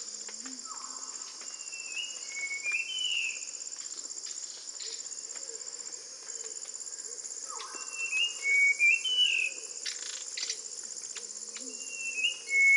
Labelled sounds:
Rusty Mouse-warbler (Origma murina)
- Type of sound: song